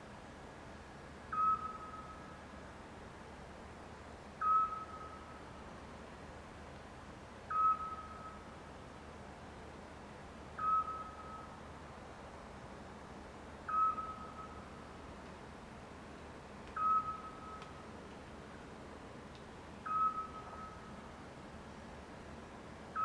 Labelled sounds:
Eurasian Scops Owl (Otus scops)
- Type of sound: song